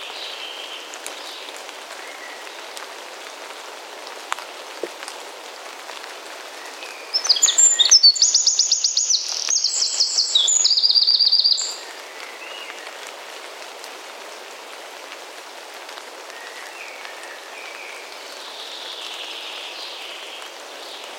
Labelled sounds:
Eurasian Wren (Troglodytes troglodytes)
- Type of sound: song